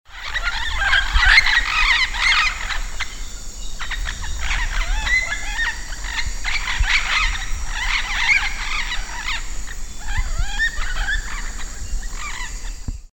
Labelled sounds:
Orange-winged Amazon (Amazona amazonica)
- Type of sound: flight call
- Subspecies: amazonica
- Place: Madre Selva, Loreto, Peru
- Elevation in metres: 100
- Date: 2009-04-30 17:10